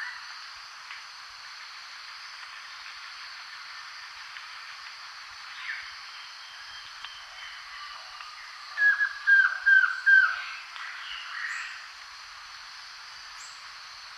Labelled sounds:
Collared Trogon (Trogon collaris)
- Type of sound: ID certainty 100%. (Archiv. tape 543 side A track 99 seq. A)